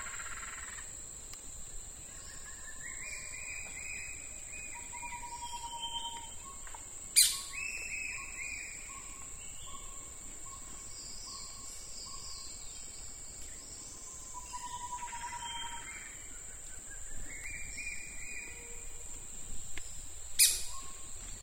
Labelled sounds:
Grey-hooded Babbler (Cyanoderma bicolor)
- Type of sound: call